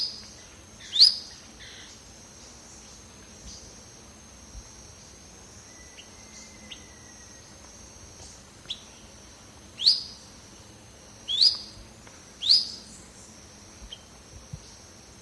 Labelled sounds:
Yellow-olive Flatbill (Tolmomyias sulphurescens)
- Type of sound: song